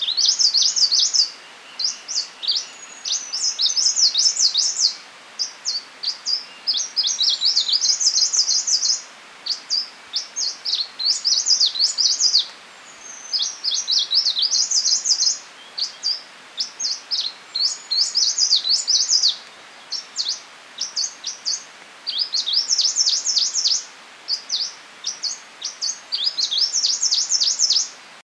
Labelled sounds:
Hartert's Leaf Warbler (Phylloscopus goodsoni)
- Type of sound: song